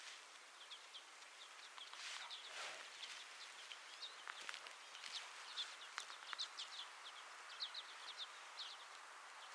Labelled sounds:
Lesser Redpoll (Acanthis cabaret)
- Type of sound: flight call
- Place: Parigné-l'Évêque, Sarthe, Pays de la Loire, France
- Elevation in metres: 90
- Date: 2021-01-22 16:00